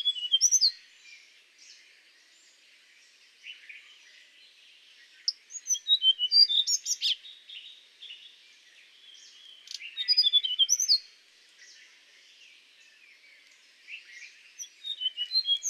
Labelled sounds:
Tickell's Blue Flycatcher (Cyornis tickelliae)
- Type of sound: song